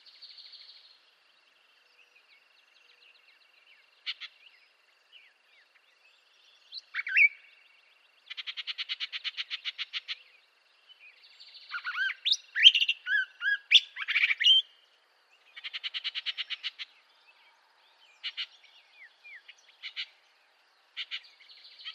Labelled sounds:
Curve-billed Thrasher (Toxostoma curvirostre)